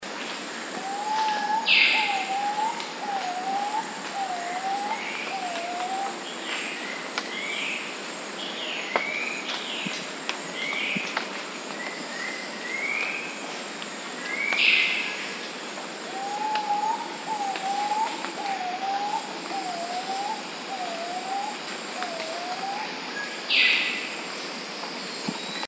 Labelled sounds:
Dwarf Fruit Dove (Ptilinopus nainus)
- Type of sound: song
- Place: Elevala River, Western Province, Papua New Guinea
- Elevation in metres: 30
- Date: 2007-06-16 09:25